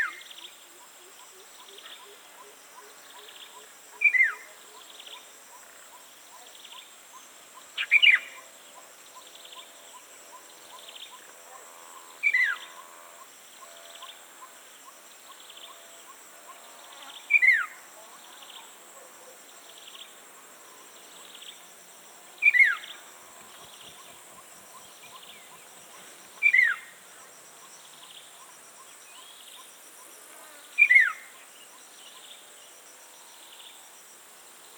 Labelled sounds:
Sooty-headed Bulbul (Pycnonotus aurigaster)